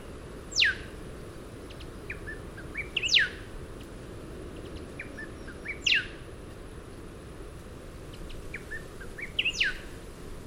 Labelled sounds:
Lafresnaye's Vanga (Xenopirostris xenopirostris)
- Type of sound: call
- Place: Andohahela National Park, Mangatsiaka area, Madagascar
- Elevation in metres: 80
- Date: 2017-11-23 07:00